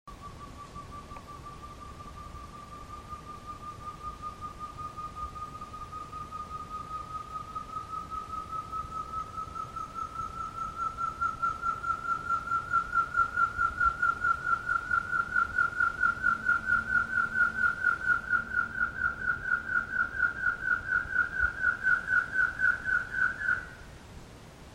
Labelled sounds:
Schwartz's Antthrush (Chamaeza turdina)
- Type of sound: song
- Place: Paso de Choroni, Aragua, Venezuela
- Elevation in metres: 1600
- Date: 1985-01-02
- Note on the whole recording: Interval shortened